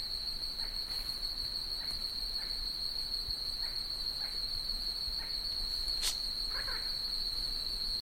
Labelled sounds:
Resplendent Quetzal (Pharomachrus mocinno)
- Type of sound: call
- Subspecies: mocinno
- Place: Cusuco National Park, Honduras
- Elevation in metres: 650
- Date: 2016-03-16 16:30
- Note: Call coming from a group of 2, possibly 3, birds. Unsure whether it was a male or female making the call